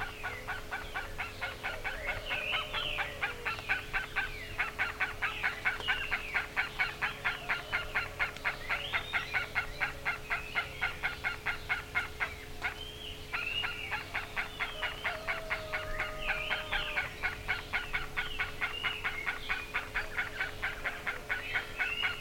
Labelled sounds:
Andean Guan (Penelope montagnii)
- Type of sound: call